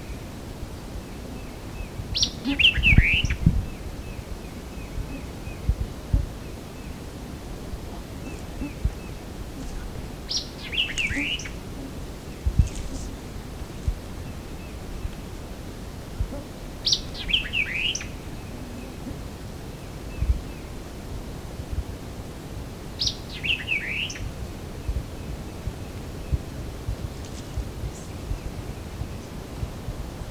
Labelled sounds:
White-eyed Vireo (Vireo griseus)
- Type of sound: song